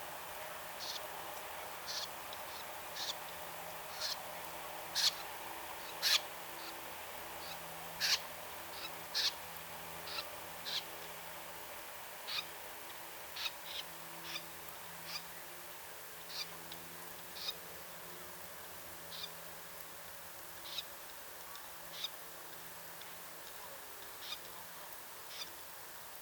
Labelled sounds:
Common Snipe (Gallinago gallinago)
- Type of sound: nocturnal flight call
- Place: Gif-sur-Yvette, Essonne, Île-de-France, France
- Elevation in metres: 70
- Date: 2021-01-07 18:00